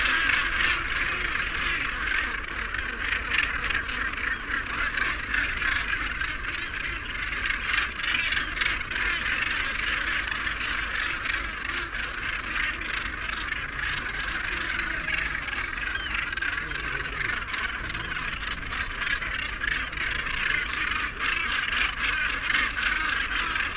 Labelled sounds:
Northern Gannet (Morus bassanus)
- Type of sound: call, flight call
- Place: Bempton, East Riding of Yorkshire, England, United Kingdom
- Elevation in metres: 50
- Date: 2007-08-05